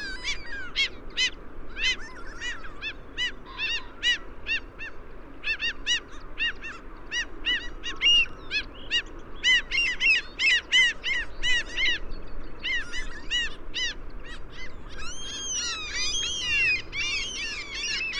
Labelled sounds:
Common Gull (Larus canus)